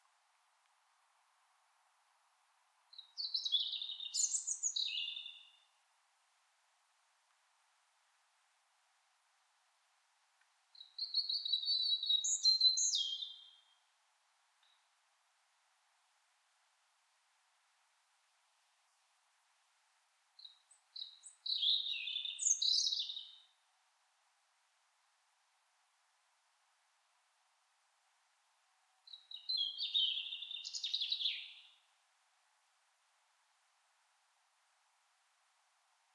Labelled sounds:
European Robin (Erithacus rubecula)
- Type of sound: song
- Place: Oder-Spree (near Storkow (Mark)), Brandenburg, Germany
- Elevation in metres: 40
- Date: 2023-05-17 03:57